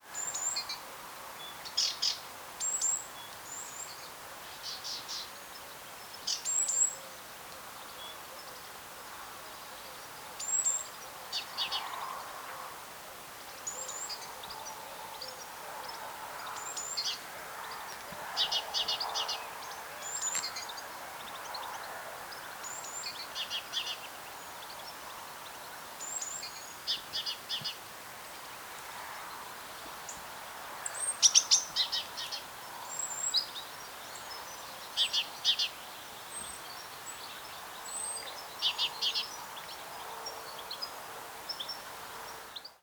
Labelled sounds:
Great Tit (Parus major)
- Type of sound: song
- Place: Luz (near Luz (Luz de Tavira)), Tavira, Faro, Portugal
- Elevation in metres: 20
- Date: 2020-01-28 17:06